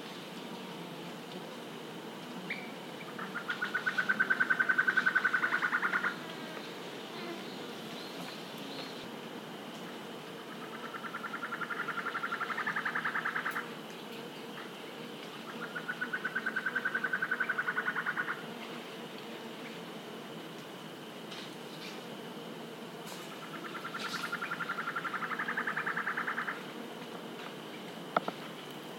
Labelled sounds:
Amazonian Antshrike (Thamnophilus amazonicus)